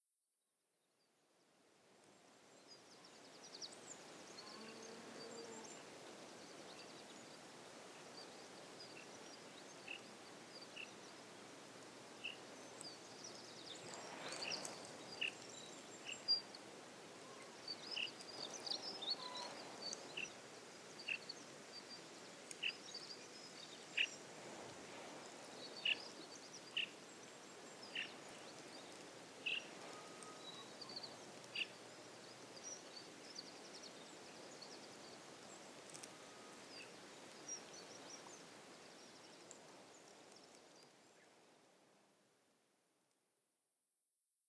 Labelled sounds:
Pectoral Sandpiper (Calidris melanotos)
- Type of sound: flight call
- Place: Derrynafinnia, County Cork, Ireland
- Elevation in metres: 0
- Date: 2022-04-22 07:43